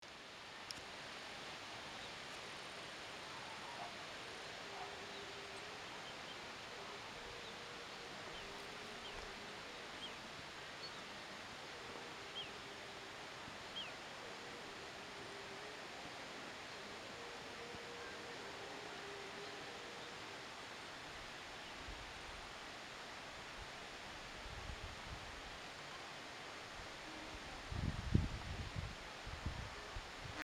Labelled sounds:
Little Ringed Plover (Charadrius dubius)
- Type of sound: call
- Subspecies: curonicus
- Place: Toky, Pidvolochys'kyi district, Ternopil's'ka oblast, Ukraine
- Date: 2016-07-10 18:48
- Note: bird runs along the shore